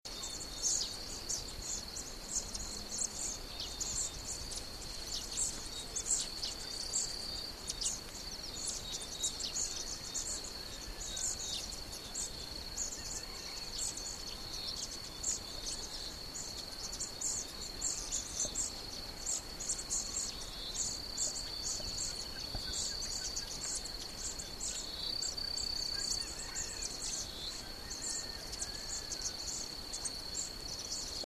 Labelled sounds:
Southern Red Bishop (Euplectes orix)
- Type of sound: song
- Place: Caia, Sofala, Mozambique
- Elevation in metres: 30
- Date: 2012-04-25
- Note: Flock of about 30 birds, several of which were males in red plumage